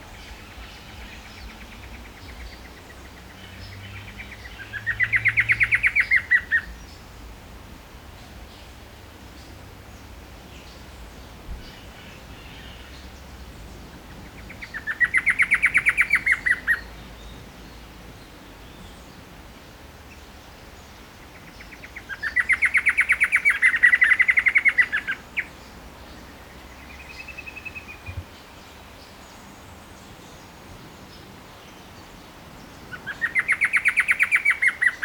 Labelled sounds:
Large-billed Antwren (Herpsilochmus longirostris)
- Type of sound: song
- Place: Brotas, Brotas, São Paulo, Brazil
- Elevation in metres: 650
- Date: 2017-12-25 12:30
- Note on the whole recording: The audio starts with a male, then a female starts to sing with him